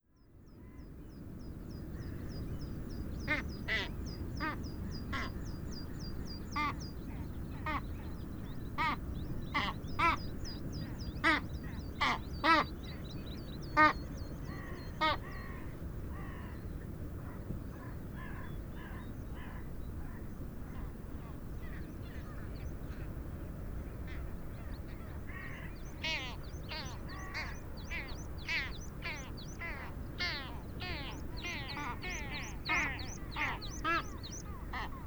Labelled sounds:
Great Skua (Stercorarius skua)
- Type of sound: call, flight call
- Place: Runde, Heroy, MoreogRomsdal, Norway
- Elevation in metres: 150
- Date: 2011-06-19 11:00